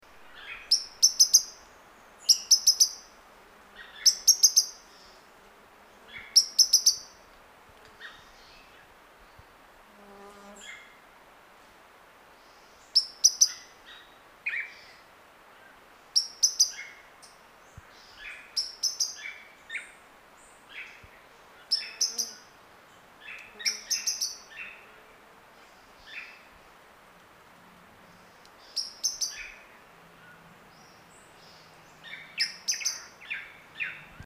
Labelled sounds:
Yellow-lored Tody-Flycatcher (Todirostrum poliocephalum)
- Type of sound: alarm call
- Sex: male
- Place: Caraça Sanctuary Private Reserve, Catas Altas, Minas Gerais, Brazil
- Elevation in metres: 1300
- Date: 2015-08-08 10:30